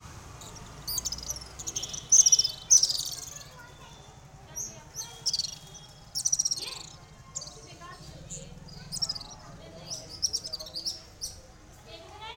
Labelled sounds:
House Swift (Apus nipalensis)
- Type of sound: call
- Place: Ramnagar, Uttarakhand, India
- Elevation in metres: 360
- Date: 2019-08-25 18:30